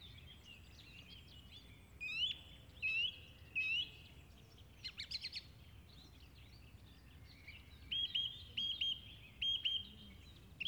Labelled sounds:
Song Thrush (Turdus philomelos)
- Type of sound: song